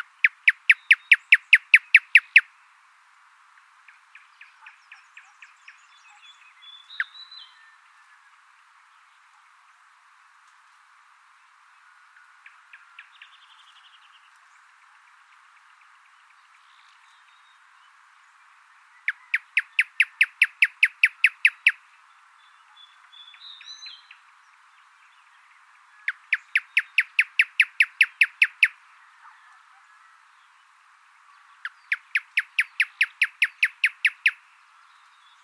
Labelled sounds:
Elegant Crescentchest (Melanopareia elegans)
- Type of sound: song